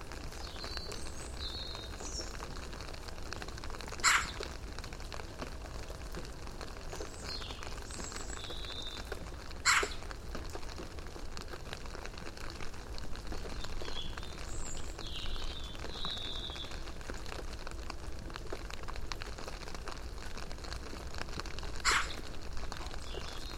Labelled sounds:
Eurasian Magpie (Pica pica)